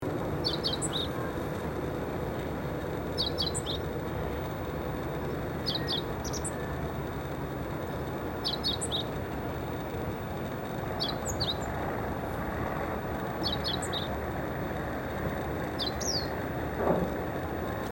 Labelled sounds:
Meadow Bunting (Emberiza cioides)
- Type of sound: call
- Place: Dalian, China
- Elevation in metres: 40
- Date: 2012-11-03 08:00